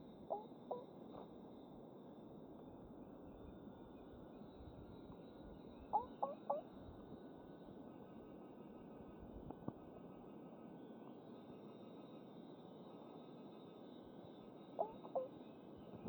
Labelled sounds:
Emei Music Frog (Nidirana daunchina)
- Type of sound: advertisement call
- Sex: male
- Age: adult
- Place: Emei Shan, Sichuan, China
- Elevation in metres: 2700
- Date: 2022-07-24 19:02
- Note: Low-pass filtered